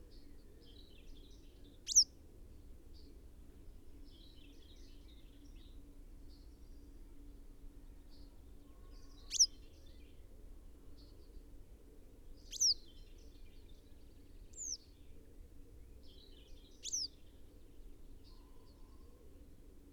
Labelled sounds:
Western Yellow Wagtail (Motacilla flava)